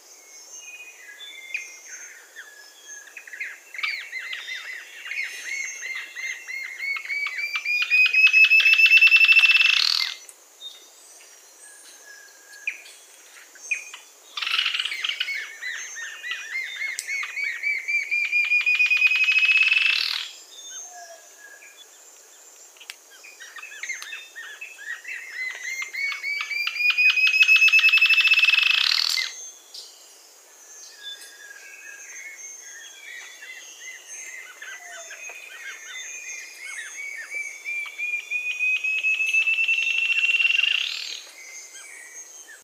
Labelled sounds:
Blue-necked Jacamar (Galbula cyanicollis)